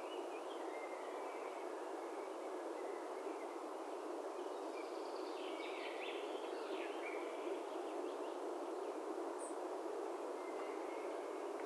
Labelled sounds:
European Robin (Erithacus rubecula)
- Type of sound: song